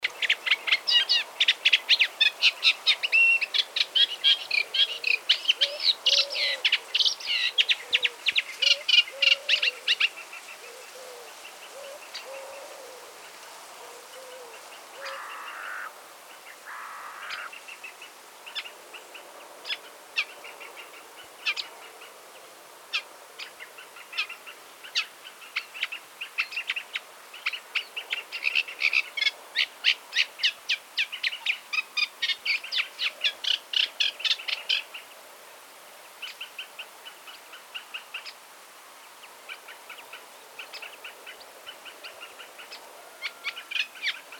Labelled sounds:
Eurasian Reed Warbler (Acrocephalus scirpaceus)
- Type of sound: song
- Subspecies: scirpaceus
- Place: Wicken Fen, Cambridgeshire, England, United Kingdom
- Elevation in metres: 0
- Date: 2019-07-26 08:01